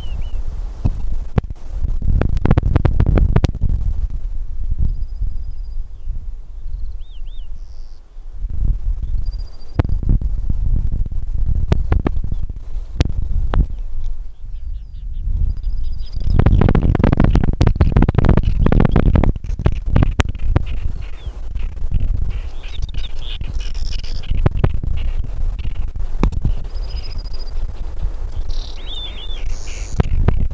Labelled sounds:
Grass Wren (Cistothorus platensis)